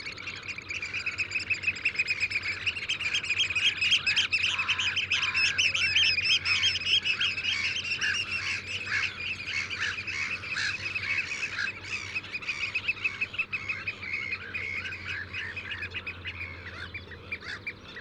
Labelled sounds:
Eurasian Oystercatcher (Haematopus ostralegus)